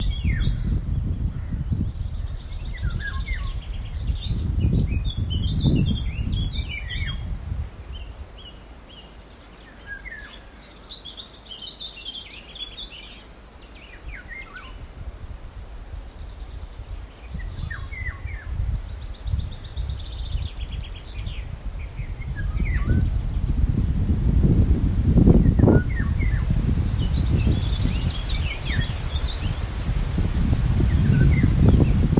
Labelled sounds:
Eurasian Golden Oriole (Oriolus oriolus)
- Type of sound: song, subsong
- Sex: male
- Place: Lanchester, County Durham, England, United Kingdom
- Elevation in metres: 150
- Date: 2022-05-27 07:52
- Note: Likely 1st year male